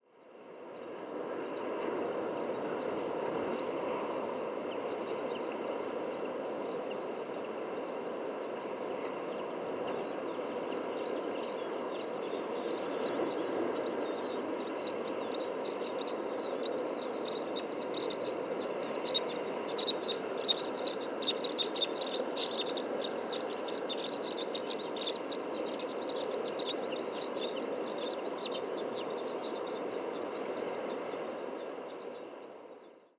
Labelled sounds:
Red Crossbill (Loxia curvirostra)
- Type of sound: call, flight call
- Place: Landsort, Nynäshamn Municipality, Stockholms län, Sweden
- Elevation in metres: 10
- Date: 2023-10-13 08:00